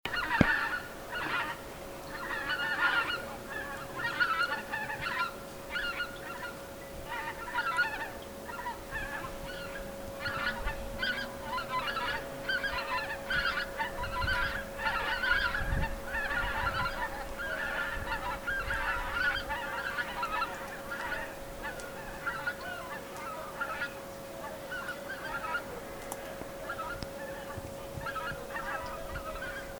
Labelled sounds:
Greater White-fronted Goose (Anser albifrons)
- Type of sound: nocturnal flight call
- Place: Castricum, Castricum, Noord-Holland, Netherlands
- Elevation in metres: 0
- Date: 2021-02-05 22:16